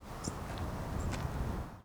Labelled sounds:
Yellow-crowned Bishop (Euplectes afer)
- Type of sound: call
- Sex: male
- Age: adult
- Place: Arrozal Nossa Senhora do Rosário, Faro District, Portugal
- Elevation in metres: 0
- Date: 2023-09-08 17:23